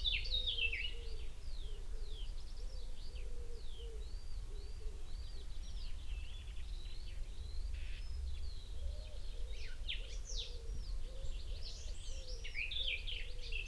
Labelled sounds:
Eurasian Blackcap (Sylvia atricapilla)
- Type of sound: song